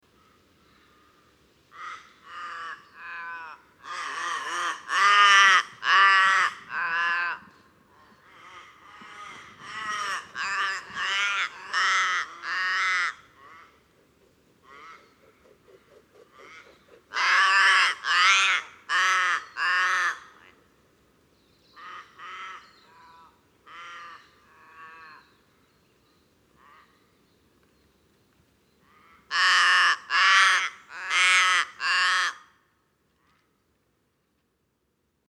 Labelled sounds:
Forest Raven (Corvus tasmanicus)
- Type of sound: call
- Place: Sheffield, Kentish Council, Tasmania, Australia
- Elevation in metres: 260
- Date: 2020-06-10 08:30